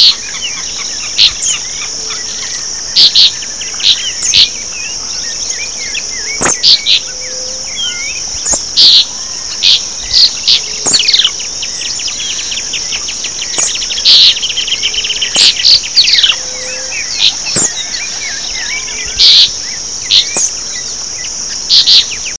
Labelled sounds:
Brown-chested Martin (Progne tapera)